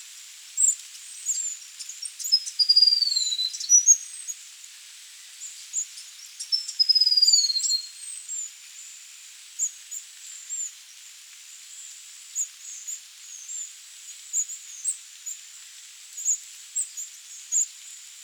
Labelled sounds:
Red-browed Finch (Neochmia temporalis)
- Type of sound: call